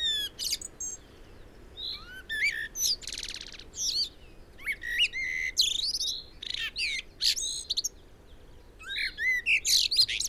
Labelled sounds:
Common Blackbird (Turdus merula)
- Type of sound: song